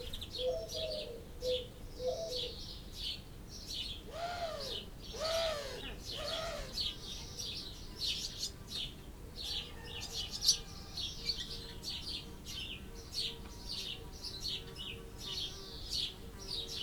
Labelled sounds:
Barn Swallow (Hirundo rustica)
- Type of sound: call